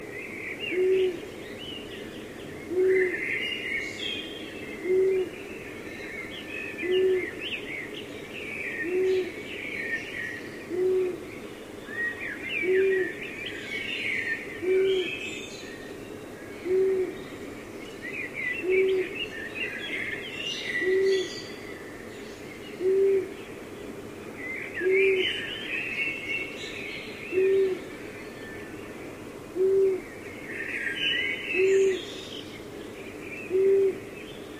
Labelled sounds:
Long-eared Owl (Asio otus)
- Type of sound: call
- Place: Driel, Overbetuwe, Gelderland, Netherlands
- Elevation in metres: 10
- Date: 2018-04-29 05:15